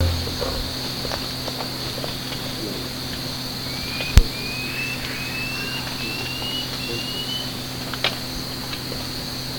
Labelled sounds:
Common Scale-backed Antbird (Willisornis poecilinotus)
- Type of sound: song
- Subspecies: lepidonota
- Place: La Selva Lodge, Sucumbios/Napo, Ecuador
- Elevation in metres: 230
- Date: 1991-02-12
- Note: Male near nest